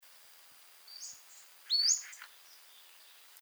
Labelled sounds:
Pacific-slope Flycatcher (Empidonax difficilis)
- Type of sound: call
- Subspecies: difficilis
- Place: San Bernardino National Wildlife Refuge, Cochise County, Arizona, United States
- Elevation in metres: 1100
- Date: 2011-05-04 08:38